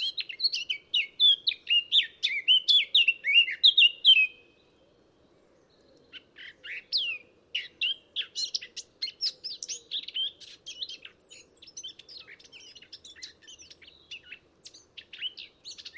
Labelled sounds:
Eurasian Blackcap (Sylvia atricapilla)
- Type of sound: song